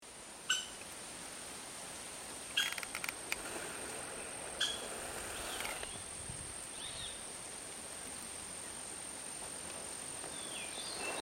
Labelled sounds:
Lineated Woodpecker (Dryocopus lineatus)
- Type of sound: call
- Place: RVS Cuero y Salado, east of Boca Cerrada along canal, Honduras
- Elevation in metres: 0
- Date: 2013-10-10 12:30